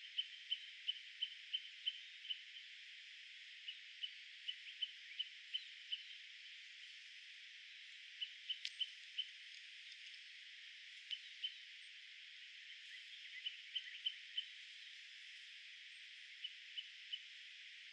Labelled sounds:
Smoke-colored Pewee (Contopus fumigatus)
- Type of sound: song